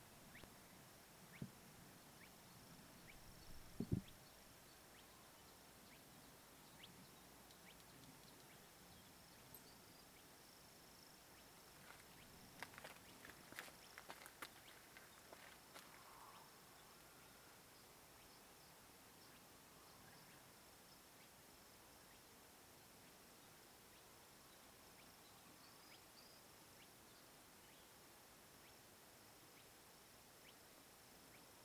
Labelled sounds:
Spotted Crake (Porzana porzana)
- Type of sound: song